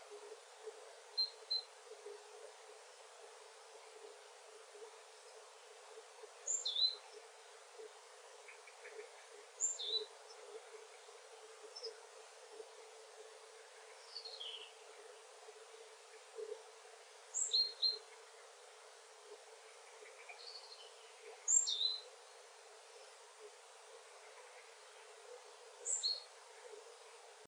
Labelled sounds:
Great Tit (Parus major)
- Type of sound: call